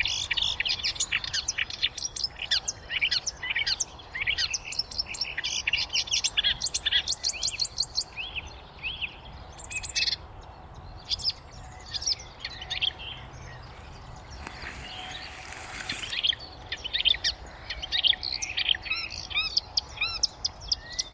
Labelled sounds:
Marsh Warbler (Acrocephalus palustris)
- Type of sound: song